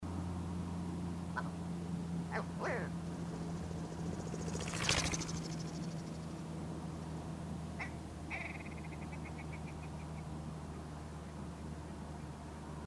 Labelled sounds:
Willow Ptarmigan (Lagopus lagopus)
- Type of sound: call
- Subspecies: scotica
- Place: Isle of Skye Quarry, Holmfirth, West Yorkshire, England, United Kingdom
- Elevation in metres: 440
- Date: 2019-10-14 08:00
- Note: Call and wing beats captured passively when I'd left the recorder running and gone to watch another site